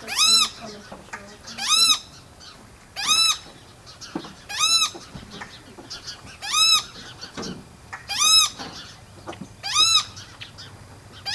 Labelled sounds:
Great Kiskadee (Pitangus sulphuratus)
- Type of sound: call